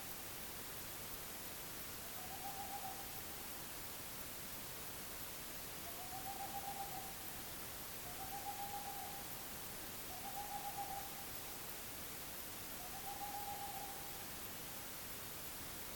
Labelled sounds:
Boreal Owl (Aegolius funereus)
- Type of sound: song